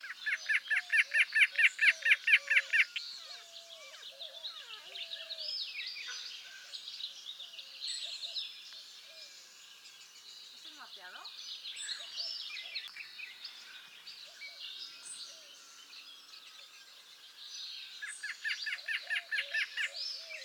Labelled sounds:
Boucard's Wren (Campylorhynchus jocosus)
- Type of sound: song
- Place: San Pablo Etla, Oaxaca, Mexico
- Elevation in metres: 1700
- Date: 2021-04-09 07:30